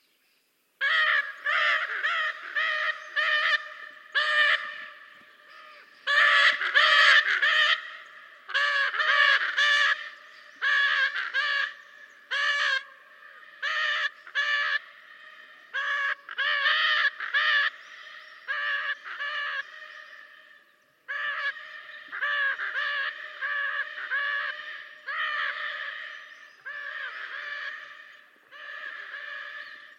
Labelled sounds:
Lear's Macaw (Anodorhynchus leari)
- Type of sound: call
- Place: Raso da Catarina Ecological Station, Jeremoabo, Bahia., Brazil
- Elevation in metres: 480
- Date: 2017-03-14 07:30